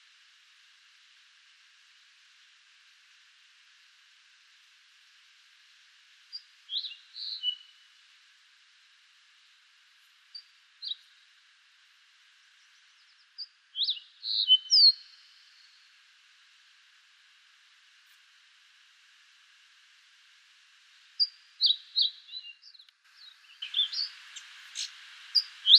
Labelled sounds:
Slate-colored Fox Sparrow (Passerella schistacea)